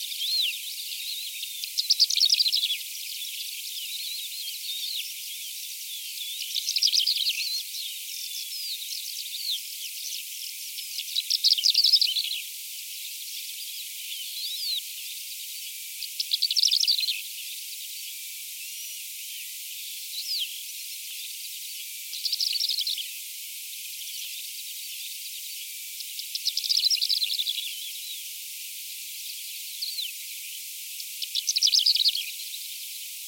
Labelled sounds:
Greater Short-toed Lark (Calandrella brachydactyla)